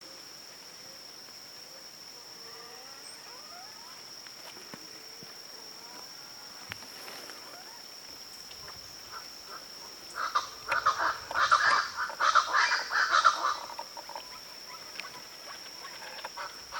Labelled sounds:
Speckled Chachalaca (Ortalis guttata)
- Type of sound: call, song
- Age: adult
- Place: Sinop, Mato Grosso, Rio azul, Brazil
- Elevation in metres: 320
- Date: 2023-02-17 7:10
- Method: in the hand